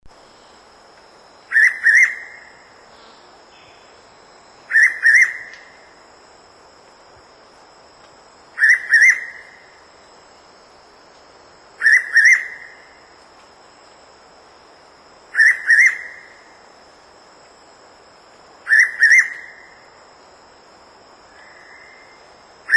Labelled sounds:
Hooded Pitta (Pitta sordida)
- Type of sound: song
- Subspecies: novaeguineae
- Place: Batanta Island, Papua Barat, Indonesia
- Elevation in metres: 30
- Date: 2008-08-28 10:38